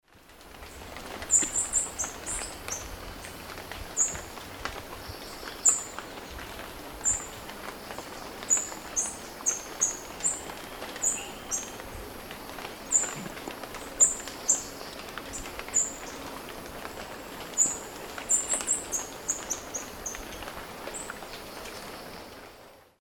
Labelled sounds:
Rufous-crested Tanager (Creurgops verticalis)
- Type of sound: call
- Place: Napo: upper Cordillera de los Huacamayos, Ecuador
- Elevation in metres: 2000